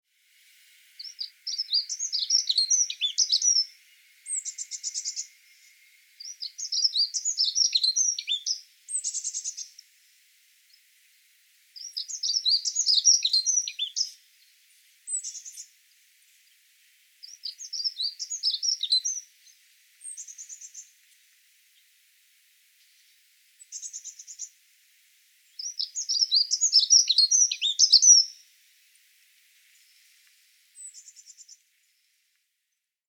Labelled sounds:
Dunnock (Prunella modularis)
- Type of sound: song
- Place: Duivenvoordseweg z, Voorschoten, ZH, Netherlands
- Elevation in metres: -0
- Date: 2014-03-13 12:20